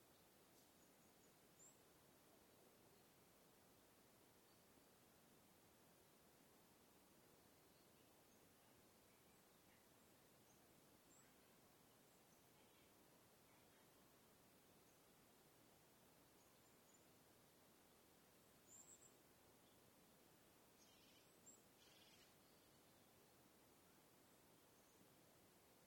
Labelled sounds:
European Crested Tit (Lophophanes cristatus)